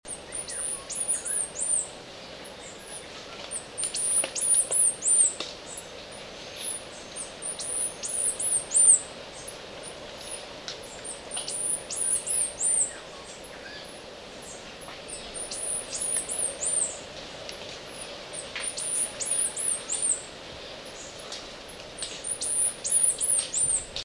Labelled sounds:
Chestnut-capped Brushfinch (Arremon brunneinucha)
- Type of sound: song
- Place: Finca Getsemani - Garzón, Huila, Colombia
- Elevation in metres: 1500
- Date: 2022-01-07 10:30